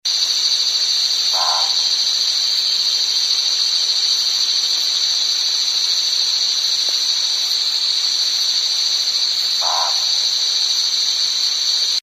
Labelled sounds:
Moluccan Scops Owl (Otus magicus)
- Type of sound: song
- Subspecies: leucospilus
- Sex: female, male
- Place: Weda, Central Halmahera, North Maluku, Indonesia
- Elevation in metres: 40
- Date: 2016-10-10 18:30